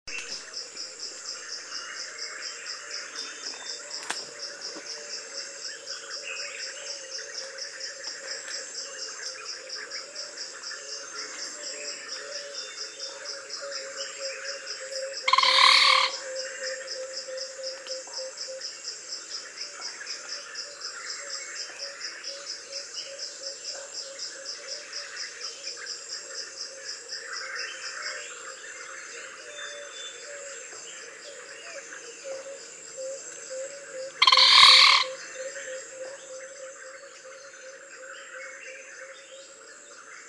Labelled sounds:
Rufous-sided Broadbill (Smithornis rufolateralis)
- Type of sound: song
- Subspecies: rufolateralis
- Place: feeder road to Sushen Forest, Ghana
- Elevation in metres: 135
- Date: 2016-01-15 07:39